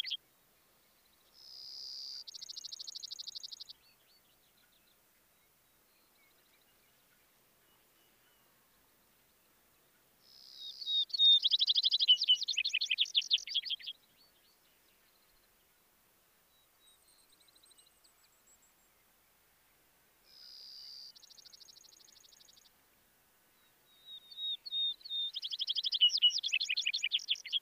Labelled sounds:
Vesper Sparrow (Pooecetes gramineus)
- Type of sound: song